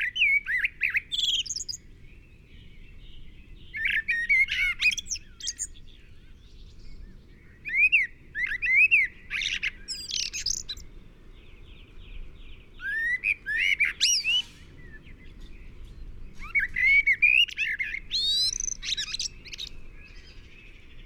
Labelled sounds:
Common Blackbird (Turdus merula)
- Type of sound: song